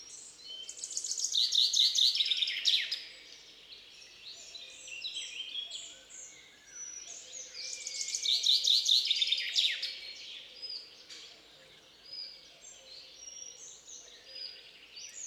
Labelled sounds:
Common Chaffinch (Fringilla coelebs)
- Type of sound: song